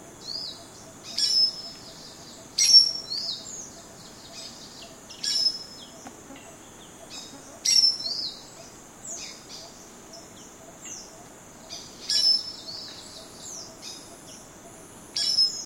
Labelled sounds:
Coleto (Sarcops calvus)
- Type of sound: song